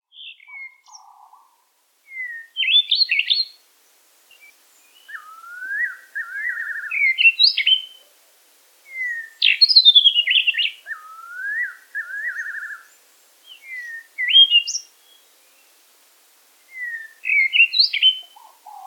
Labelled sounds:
Cape Robin-Chat (Cossypha caffra)
- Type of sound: song
- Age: adult
- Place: JB Marks Local Municipality (near Buffelsvallei), Southern DC, North West, South Africa
- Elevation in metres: 1500
- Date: 2021-07-10 07:00
- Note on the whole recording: Calling from stand of thick thorn trees against hillside. At the end it gives morning/evening call